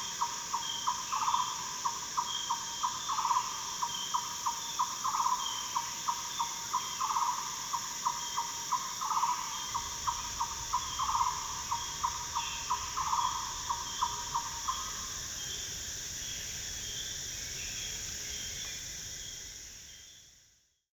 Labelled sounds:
Yellow-crowned Barbet (Psilopogon henricii)
- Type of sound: song